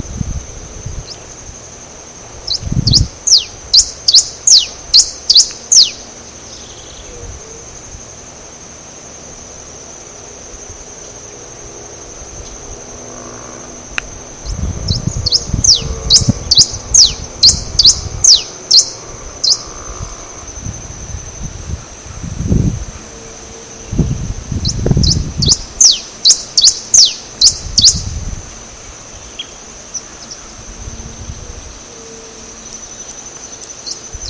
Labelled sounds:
Black-and-rufous Warbling Finch (Poospiza nigrorufa)
- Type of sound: song